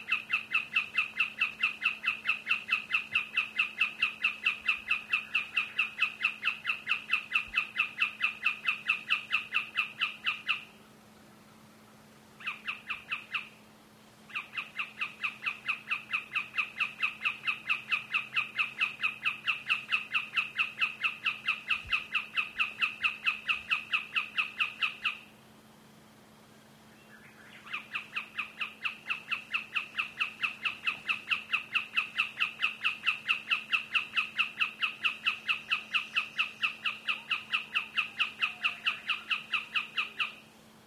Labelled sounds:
Magdalena Tapaculo (Scytalopus rodriguezi)
- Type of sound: song